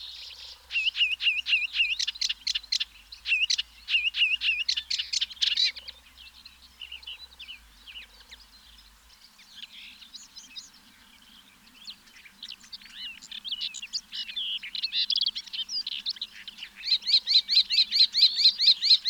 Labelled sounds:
Melodious Warbler (Hippolais polyglotta)
- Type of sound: song
- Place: Frossay, Loire-Atlantique, Pays de la Loire, France
- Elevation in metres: 0
- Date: 2017-06-04 09:07